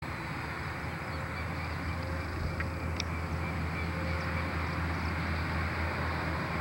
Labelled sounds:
Spectacled Tyrant (Hymenops perspicillatus)
- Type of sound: song
- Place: Vale do Canal São Gonçalo - Rio Grande, Rio Grande do Sul, Brazil
- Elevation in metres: 0
- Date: 2007-09-29 09:08
- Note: 'tchik' short song in flight display